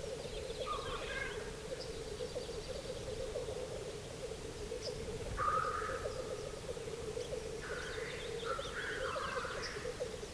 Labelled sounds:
Black Grouse (Lyrurus tetrix)
- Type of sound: song